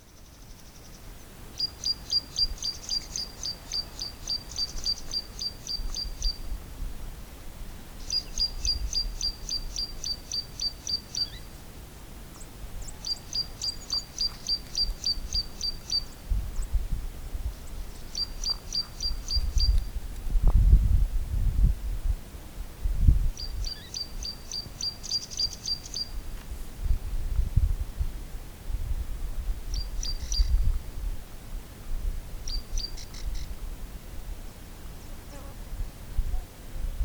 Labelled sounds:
Karoo Prinia (Prinia maculosa)
- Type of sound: call, song
- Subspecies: exultans
- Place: Gates of Paradise, Malealea, Mafeteng, Lesotho
- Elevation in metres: 2100
- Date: 2014-02-22 12:00
- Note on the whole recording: Probably a pair